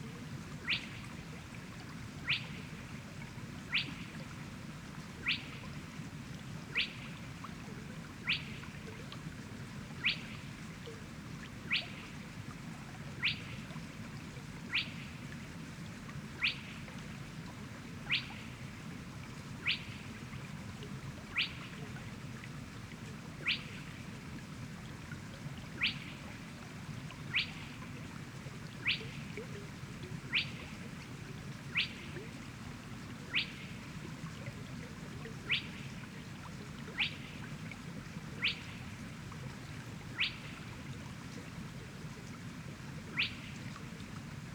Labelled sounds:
Spotted Crake (Porzana porzana)
- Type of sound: song